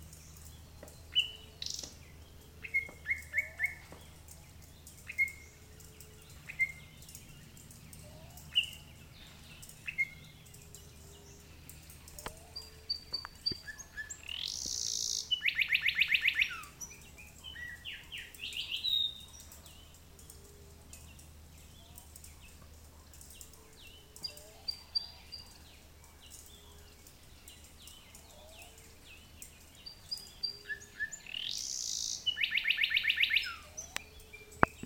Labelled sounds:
Banded Wren (Thryophilus pleurostictus)